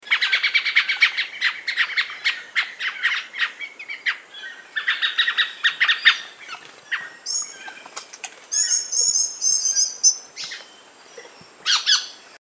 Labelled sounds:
Carmiol's Tanager (Chlorothraupis carmioli)
- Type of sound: call
- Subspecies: lutescens
- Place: Nusagandi, Panama
- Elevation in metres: 360
- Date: 2016-12-18